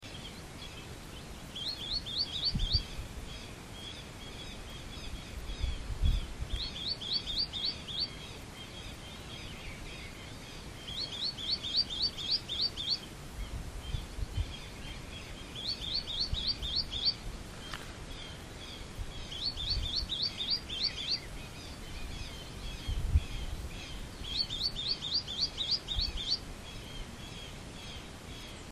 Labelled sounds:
Masked Gnatcatcher (Polioptila dumicola)
- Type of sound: song
- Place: PARNA da Lagoa do Peixe, Tavares, Rio Grande do Sul, Brazil
- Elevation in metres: 0
- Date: 2011-09-22 08:00